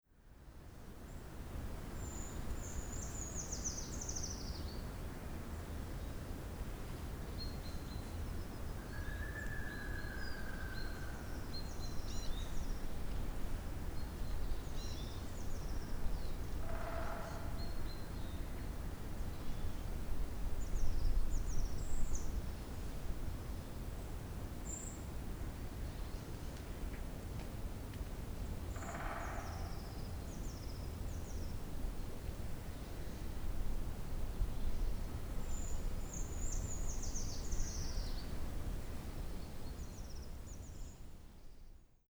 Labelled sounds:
Eurasian Treecreeper (Certhia familiaris)
- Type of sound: song
- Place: Naturpark Stromberg-Heuchelberg, Baden-Württemberg, Germany
- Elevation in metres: 280
- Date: 2016-03-13
- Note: Mixed forest, late morning